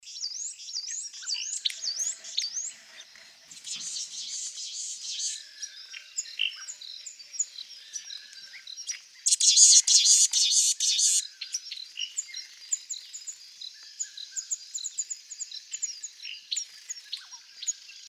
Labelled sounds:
Grey Penduline Tit (Anthoscopus caroli)
- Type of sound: song
- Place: Mkushi, Mkushi, Central Province, Zambia
- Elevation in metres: 1300
- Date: 2021-12-16